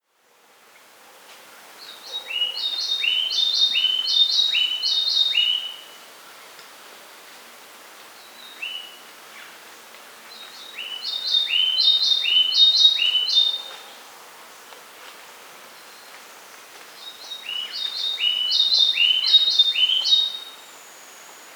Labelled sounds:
Yellow-cheeked Tit (Machlolophus spilonotus)
- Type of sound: song
- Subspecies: subviridis
- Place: Doi Pha Hom Pok National Park (Doi Lang East), Thailand
- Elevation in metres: 1800
- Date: 2020-12-16 16:57